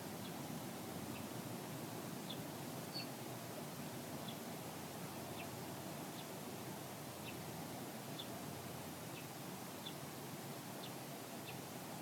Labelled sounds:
Eurasian Tree Sparrow (Passer montanus)
- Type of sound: call